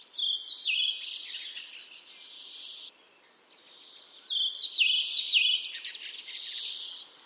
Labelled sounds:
Redwing (Turdus iliacus)
- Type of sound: song
- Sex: male
- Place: Åsen, Bardu, Troms, Norway
- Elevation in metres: 130
- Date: 2014-05-30 06:00
- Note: Local dialect, same locality as XC289652